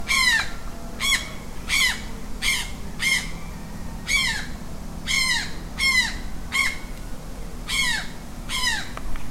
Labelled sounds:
Brown Jay (Psilorhinus morio)
- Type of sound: call
- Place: Xalapa Enríquez, Xalapa, Veracruz, Mexico
- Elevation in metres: 1400
- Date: 2019-04-15 11:30